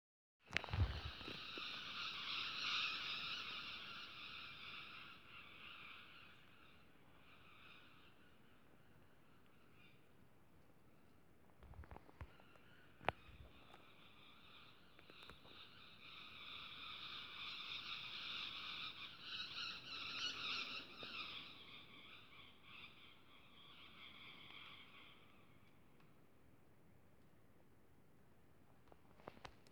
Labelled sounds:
Fuertes's Parrot (Hapalopsittaca fuertesi)
- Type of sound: flight call
- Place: RNA Fuertesi, near Cajamarca, Tolima, Colombia
- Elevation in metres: 3200
- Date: 2016-07-02 09:30